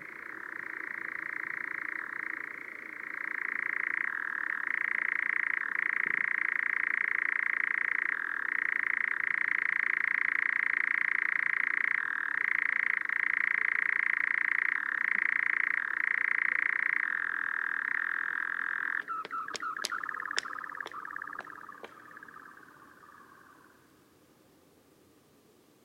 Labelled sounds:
European Nightjar (Caprimulgus europaeus)
- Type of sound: sound and wing- clapping